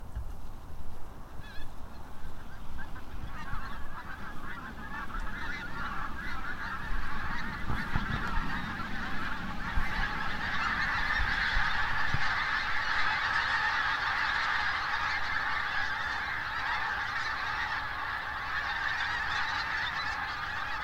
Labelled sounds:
Pink-footed Goose (Anser brachyrhynchus)
- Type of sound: flight call
- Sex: female, male
- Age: adult, juvenile
- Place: Skinflats Lagoon, Falkirk, Scotland, United Kingdom
- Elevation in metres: 0
- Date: 2021-12-18 13:00
- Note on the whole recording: Being flushed from field by farmer. Recorded on Tascam DR-07X